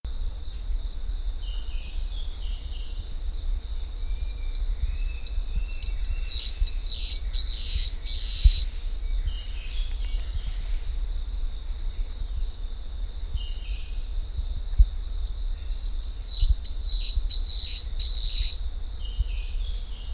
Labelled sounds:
Scaled Antbird (Drymophila squamata)
- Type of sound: call, song
- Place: Macarani, Bahia, Brazil
- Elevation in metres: 320
- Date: 2016-09-15 08:30